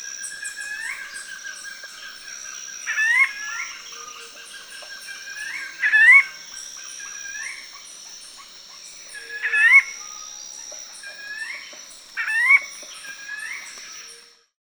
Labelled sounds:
Ruddy Foliage-gleaner (Clibanornis rubiginosus)
- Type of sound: song